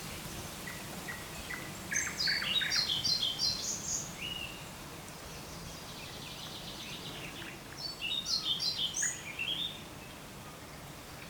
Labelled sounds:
European Pied Flycatcher (Ficedula hypoleuca)
- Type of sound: song